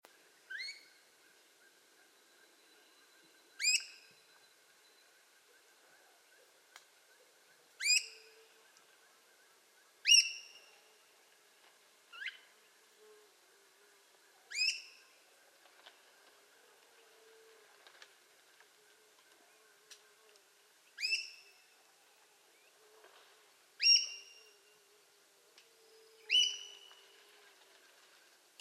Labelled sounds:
Nutting's Flycatcher (Myiarchus nuttingi)
- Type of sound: call, dawn song
- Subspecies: inquietus
- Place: Pichilingue Road, Sinaloa, Mexico
- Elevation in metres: 200
- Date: 2019-04-18 06:15
- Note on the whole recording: long series of calls, breaking into weak dawn song at times; intervals shortened at 1:29 and 5:01; not seen